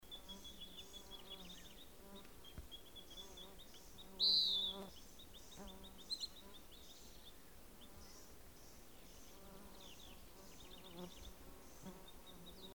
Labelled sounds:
Western Wood Pewee (Contopus sordidulus)
- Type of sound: call
- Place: La Corona Abajo, Sierra San Pedro Martir, Baja California, Mexico
- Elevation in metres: 2200
- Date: 2001-06-17